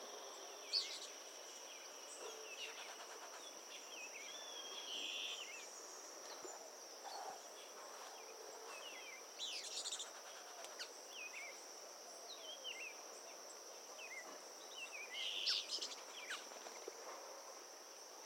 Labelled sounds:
Coopmans's Elaenia (Elaenia brachyptera)
- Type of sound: call
- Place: Pichincha: Mindo 1275 m, Ecuador
- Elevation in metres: 1300
- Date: 2023-10-07 09:00